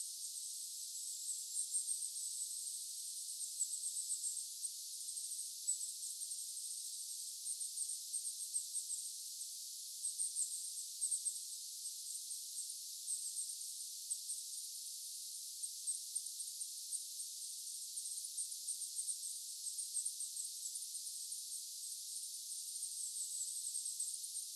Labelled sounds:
Goldcrest (Regulus regulus)
- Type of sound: call